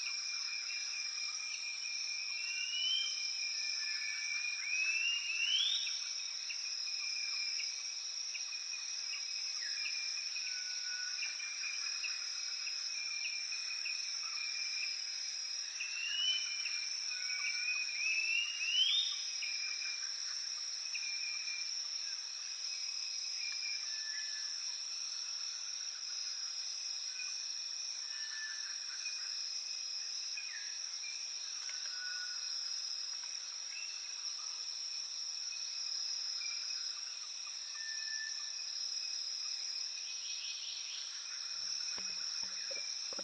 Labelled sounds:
Fraser's Rufous Thrush (Stizorhina fraseri)